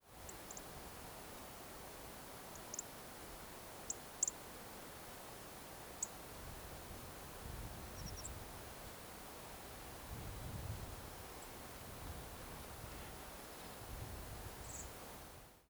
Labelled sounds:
European Robin (Erithacus rubecula)
- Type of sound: call
- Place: Schlappinerjoch, Gargellen, Bez. Bludenz, Vorarlberg, Austria
- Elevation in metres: 2200
- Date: 2021-10-02 06:55
- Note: mountain pass, 2200m asl, migration, "DawnMig"